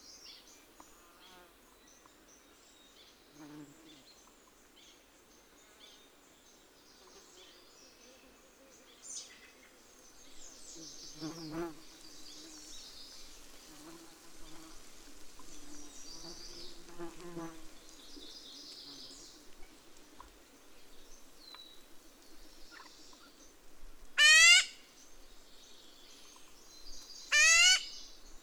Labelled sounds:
Black-billed Magpie (Pica hudsonia)
- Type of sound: call